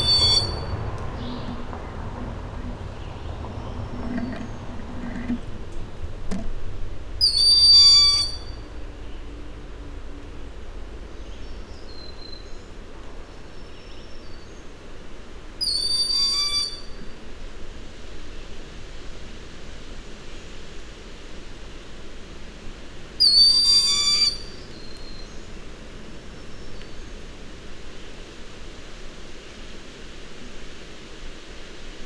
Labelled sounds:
Broad-winged Hawk (Buteo platypterus)